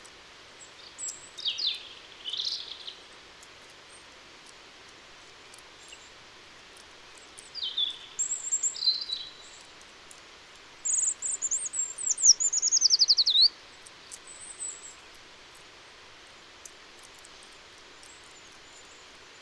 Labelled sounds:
Eurasian Treecreeper (Certhia familiaris)
- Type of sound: song